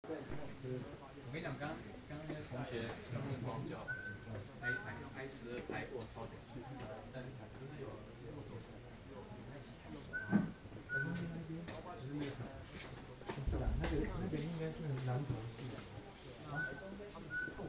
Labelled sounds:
Mountain Scops Owl (Otus spilocephalus)
- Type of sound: song
- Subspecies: hambroecki
- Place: Fenghuang Mountain Observatory, Nantou County, Taiwan
- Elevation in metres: 1800
- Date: 2020-12-05 22:14